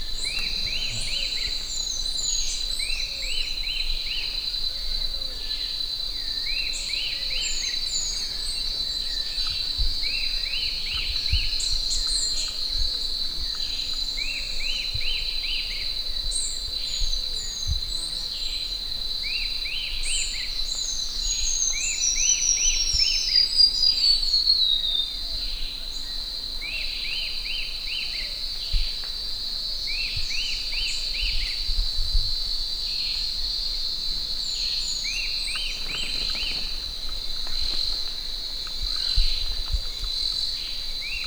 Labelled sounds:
Rufous-tailed Attila (Attila phoenicurus)
- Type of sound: song